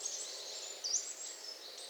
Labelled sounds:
Coal Tit (Periparus ater)
- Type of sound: call, call like yellow-browed warbler
- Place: Gambaiseuil, Yvelines, Île-de-France, France
- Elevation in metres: 150
- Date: 2021-10-10 08:30